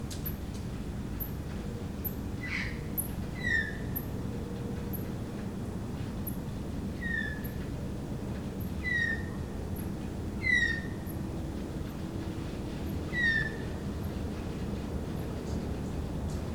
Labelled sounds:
Australian Magpie (Gymnorhina tibicen)
- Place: Carindale, Brisbane City, Queensland, Australia
- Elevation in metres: 30
- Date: 2022-04-27 01:31
- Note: Nocturnal recording from backyard - called at 01:31, perhaps disturbed from roost